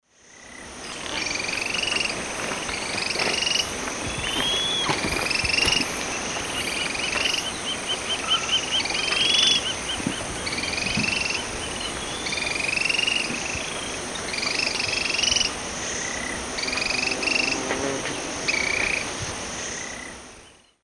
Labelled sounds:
Yellow Tyrannulet (Capsiempis flaveola)
- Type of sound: call, trilled calls, juvenile and adult
- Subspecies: cerula
- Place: Napo: km 35 Narupa-Loreto road, Ecuador
- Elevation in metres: 1080